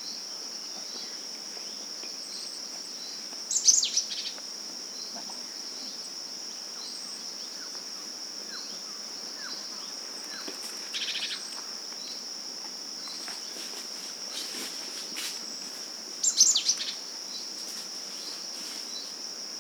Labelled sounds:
Cinereous Tit (Parus cinereus)